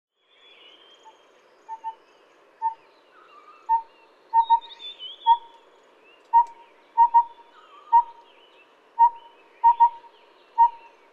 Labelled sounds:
Collared Owlet (Taenioptynx brodiei)
- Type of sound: song
- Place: Eagle Nest, Lama camp area, Arrunachal Pradesh, India
- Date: 2018-03-29 18:30